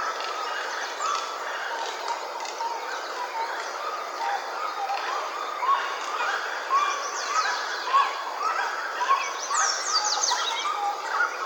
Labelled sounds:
Grey-cowled Wood Rail (Aramides cajaneus)
- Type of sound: song